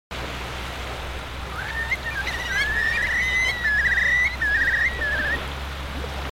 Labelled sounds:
Eurasian Whimbrel (Numenius phaeopus)
- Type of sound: 'bubbling' call, aggression, call, song
- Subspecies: alboaxillaris
- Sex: male
- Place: Maputo, Cidade de Maputo, Mozambique
- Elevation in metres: 0
- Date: 2016-03-20 07:30
- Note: This is the second recording of one of two Steppe Whimbrels N p alboaxillaris found in Maputo Bay, Mozambique in February 2016. There are many photos available of these birds. This bird is thought to be a male and this bubbling call was recorded as part of a dispute with an adjacent Whimbrel (N. p. phaeopus) over a low tide feeding territory. The call is atypical for this bird - it normally does a longer bubbling call which is as yet unrecorded. The two birds start calling almost in synchrony but the alboaxillaris is the one calling for longer at the end of the recording with the slightly more exagerated note structure. The N. p. phaeopus is calling similar to the 'whining' call described in BWP